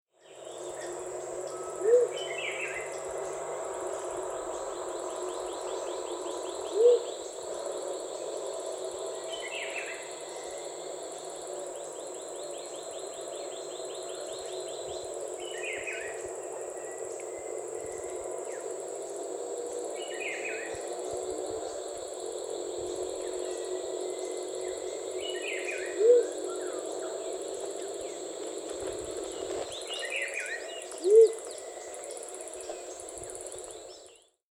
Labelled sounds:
Whooping Motmot (Momotus subrufescens)
- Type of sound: song
- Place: Mana Dulce, Cundinamarca, Colombia
- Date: 2010-01-04 16:15